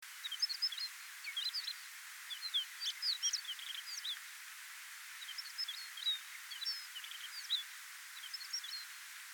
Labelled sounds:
Altai Accentor (Prunella himalayana)
- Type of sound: song
- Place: Ulaganskiy rayon, Altay, Russian Federation
- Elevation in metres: 2300
- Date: 2013-07-03 08:00